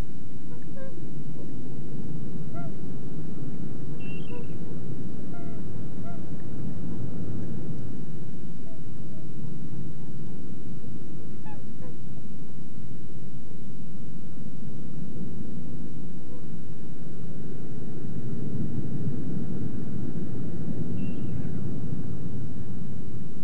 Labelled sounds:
Water Rail (Rallus aquaticus)
- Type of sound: nocturnal flight call